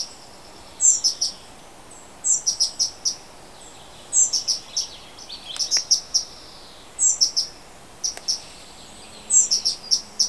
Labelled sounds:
Spotted Flycatcher (Muscicapa striata)
- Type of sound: alarm call